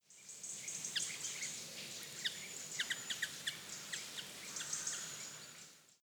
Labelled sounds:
Brambling (Fringilla montifringilla)
- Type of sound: call, flight call
- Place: Naharkhoran trail, Gorgan, Golestan Province, Iran
- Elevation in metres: 750
- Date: 2019-11-23 16:30
- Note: All the Bramblings I heard in Iran had this rather Common Linnet like flight call. High-pass filtered (1000Hz, 6dB)